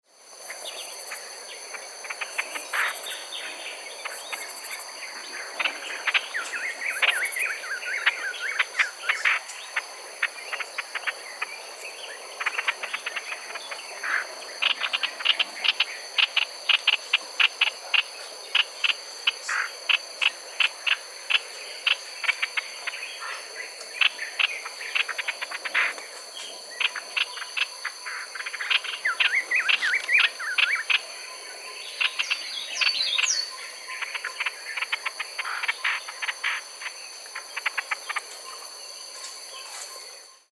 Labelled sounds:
Cabanis's Greenbul (Phyllastrephus cabanisi)
- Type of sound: alarm call, call, song
- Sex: female, male
- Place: Ruhija, Bwindi Impenetrable Forest, Kisoro, Western Region, Uganda
- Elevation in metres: 2400
- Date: 2015-02-26 14:15
- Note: Couple vocalizing near nest. See XC236129. Habitat: primary montane forest, secondary growth forest